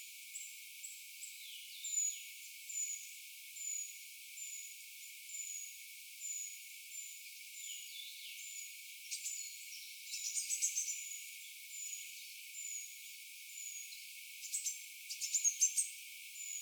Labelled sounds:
Eurasian Treecreeper (Certhia familiaris)
- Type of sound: call